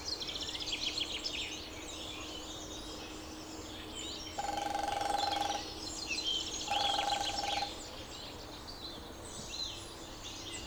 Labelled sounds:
Lesser Spotted Woodpecker (Dryobates minor)
- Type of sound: drumming